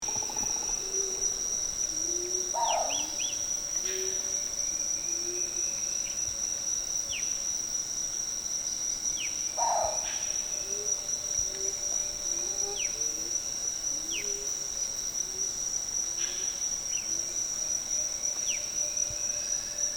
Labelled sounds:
Philippine Frogmouth (Batrachostomus septimus)
- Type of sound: call
- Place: Mindanao; Zamboanga Watershed, Japa, Philippines
- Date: 2009-12-12